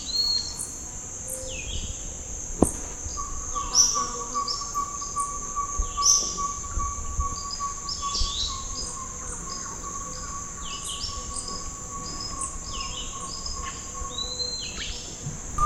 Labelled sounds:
Blue-tailed Emerald (Chlorostilbon mellisugus)
- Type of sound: flight call
- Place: Iranduba, Amazonas, Brazil
- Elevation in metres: 20
- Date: 2016-07-24 07:30